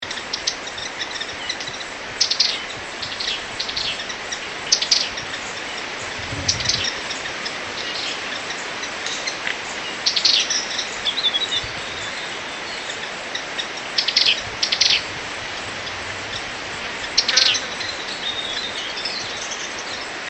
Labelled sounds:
Little Yellow Flycatcher (Erythrocercus holochlorus)
- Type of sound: call
- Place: Arabuko-Sokoke Forest, Kenya
- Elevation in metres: 60
- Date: 2009-07-02